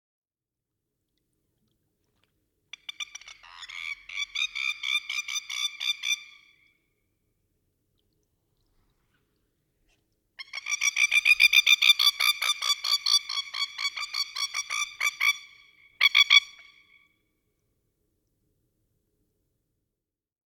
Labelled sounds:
Masked Lapwing (Vanellus miles)
- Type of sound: call
- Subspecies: novaehollandiae
- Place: Bowra Station, near Cunnamulla, Queensland, Australia
- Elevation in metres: 200
- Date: 2018-08-20 03:00